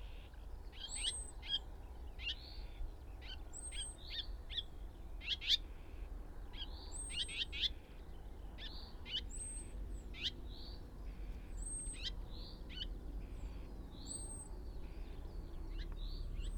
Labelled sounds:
Common Whitethroat (Curruca communis)
- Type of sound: call